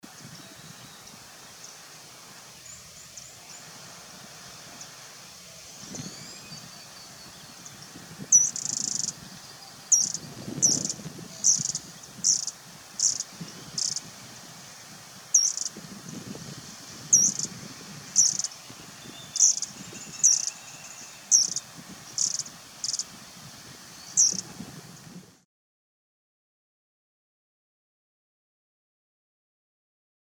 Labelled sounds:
Mexican Sheartail (Doricha eliza)
- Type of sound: call
- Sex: female
- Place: Sisal, Hunucmá, Yucatán, Mexico
- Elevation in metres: 0
- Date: 2017-02-11 09:00